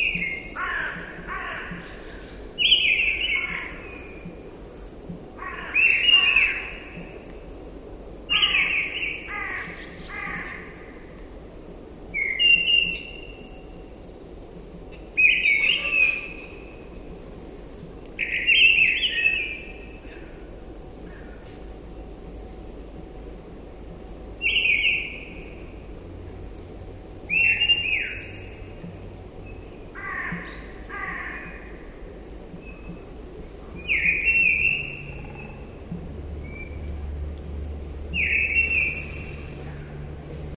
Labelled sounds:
Mistle Thrush (Turdus viscivorus)
- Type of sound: song